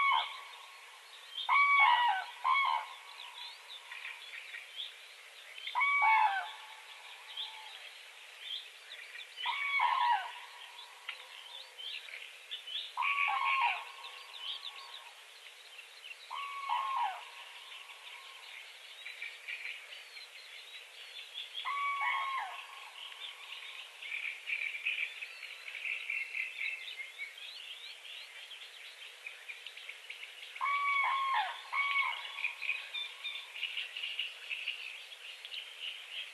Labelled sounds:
Common Crane (Grus grus)